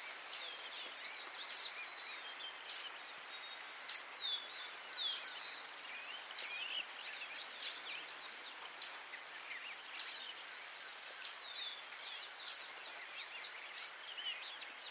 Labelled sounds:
Orange-browed Hemispingus (Kleinothraupis calophrys)
- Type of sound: song